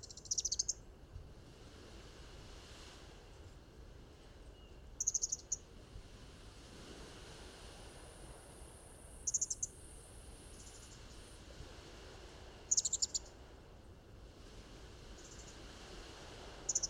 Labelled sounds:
Asian Brown Flycatcher (Muscicapa dauurica)
- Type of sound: call